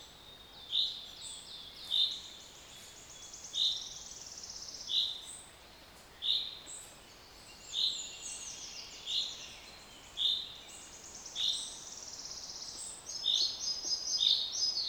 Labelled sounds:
Red-breasted Flycatcher (Ficedula parva)
- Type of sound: song